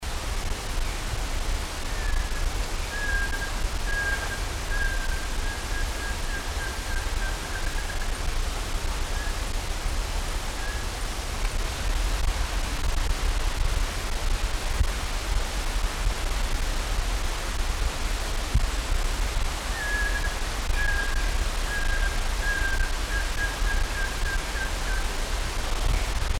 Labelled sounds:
Andean Pygmy Owl (Glaucidium jardinii)
- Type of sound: song
- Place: Colombia Finca La Selva (Quebrada San Jose), sobre Toche, Cajamarca, Tolima, Colombia
- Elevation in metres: 2600
- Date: 1998-07-15 10:59